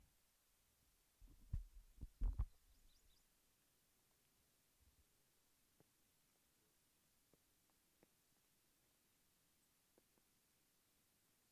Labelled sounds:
White-winged Brushfinch (Atlapetes leucopterus)
- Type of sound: song
- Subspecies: paynteri
- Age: adult
- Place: Valladolid, Palanda, Provincia de Zamora Chinchipe, Ecuador
- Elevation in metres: 1780
- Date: 2020-02-16 15:30
- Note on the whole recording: The recording was not modified at all. Playback was used at arrival of potencial area to find it, after a few minutes a couple came silently and were responding actively moving on top of bushes. The elevation is 1783m, disturbed roadside shrubbery. Whitish crown. Cloudy and after rain